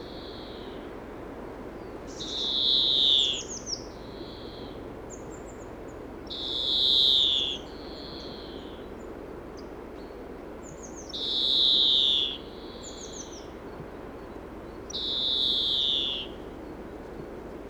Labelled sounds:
European Greenfinch (Chloris chloris)
- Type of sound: call